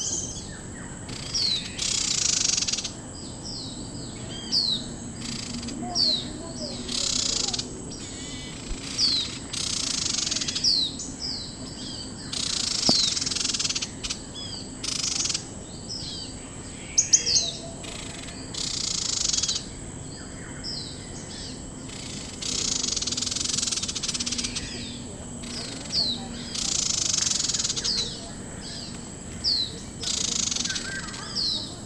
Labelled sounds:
Common Iora (Aegithina tiphia)
- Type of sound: call